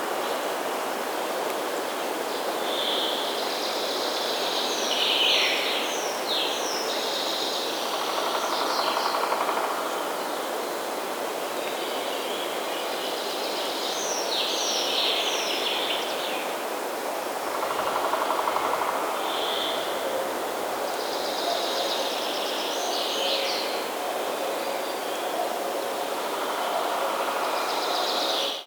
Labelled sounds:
Eurasian Three-toed Woodpecker (Picoides tridactylus)
- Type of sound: drumming